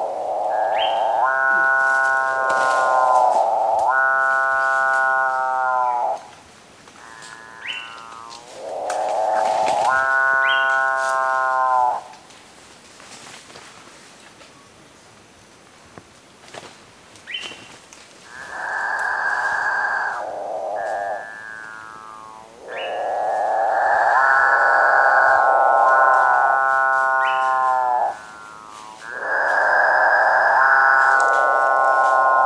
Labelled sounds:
Capuchinbird (Perissocephalus tricolor)
- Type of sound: song